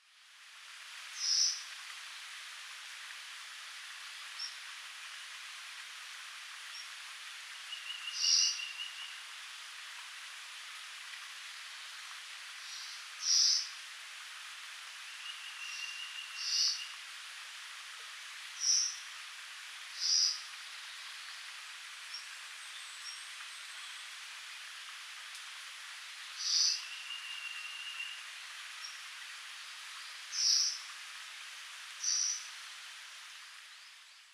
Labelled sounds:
White-crowned Forktail (Enicurus leschenaulti)
- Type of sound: call
- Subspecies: indicus
- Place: Nam Kat Yorla Pa (waterfall road), Oudomxay, Laos
- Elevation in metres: 1000
- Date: 2023-04-01 08:45